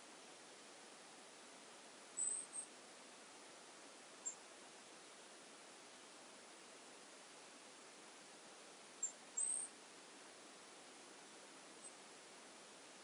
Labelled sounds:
European Crested Tit (Lophophanes cristatus)
- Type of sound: call